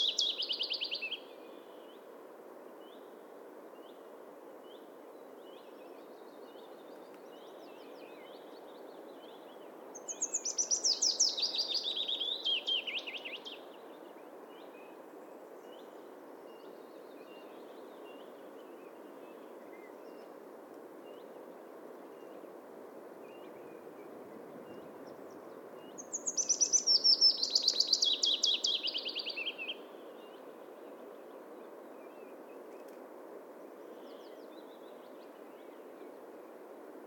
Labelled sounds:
Willow Warbler (Phylloscopus trochilus)
- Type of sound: song